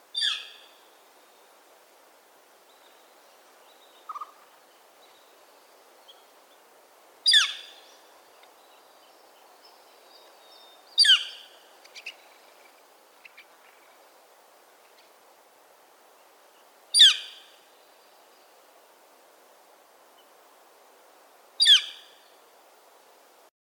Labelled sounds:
Northern Flicker (Colaptes auratus)
- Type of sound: call